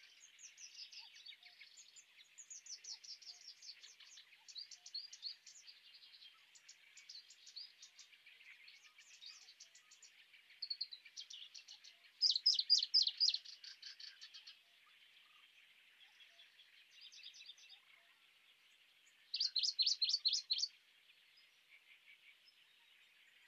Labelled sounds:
Black-browed Reed Warbler (Acrocephalus bistrigiceps)
- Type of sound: song